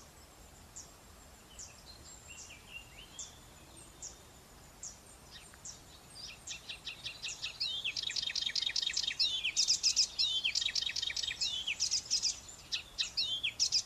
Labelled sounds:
Melodious Warbler (Hippolais polyglotta)